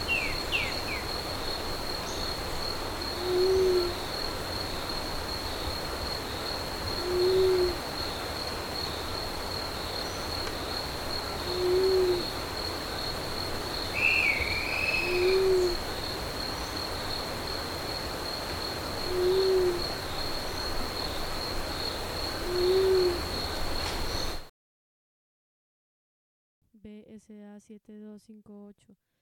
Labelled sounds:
Ruddy Quail-Dove (Geotrygon montana)